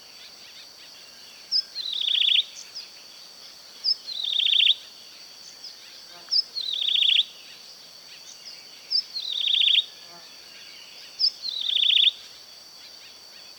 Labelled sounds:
Yellow-bellied Prinia (Prinia flaviventris)
- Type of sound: song
- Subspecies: delacouri
- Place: Huay Tueng Tao, Chiang Mai, Thailand
- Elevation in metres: 360
- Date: 2016-07-15 09:09